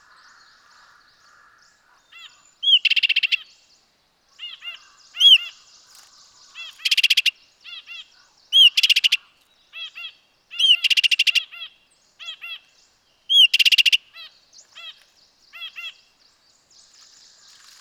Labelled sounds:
Rusty-tailed Flycatcher (Ficedula ruficauda)